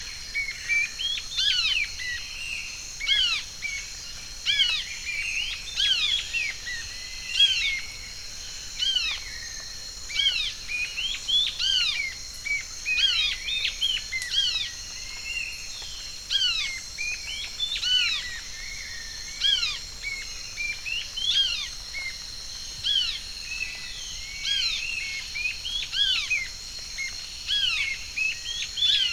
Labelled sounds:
Amazonian Streaked Antwren (Myrmotherula multostriata)
- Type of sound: call, song
- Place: Carajás, Salobo area, Pará, Brazil
- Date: 2005-01-14 09:00
- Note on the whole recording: ID certainty 100%. (Archiv. tape 354 side A track 6 seq. B)